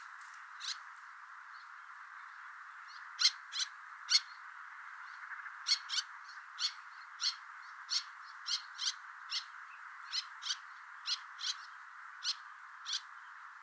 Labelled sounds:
Little Tern (Sternula albifrons)
- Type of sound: song
- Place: West-Terschelling, Terschelling, Friesland, Netherlands
- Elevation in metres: 20
- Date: 2022-06-17 22:30